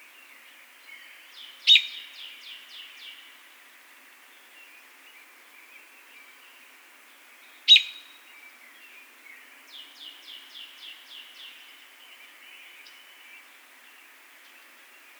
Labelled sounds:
American Robin (Turdus migratorius)
- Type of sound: call